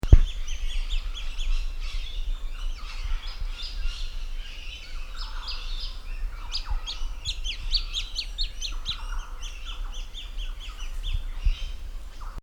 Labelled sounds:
Brown-backed Honeyeater (Ramsayornis modestus)
- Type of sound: song
- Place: Lakefield National Park, QLD, Australia
- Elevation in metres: 30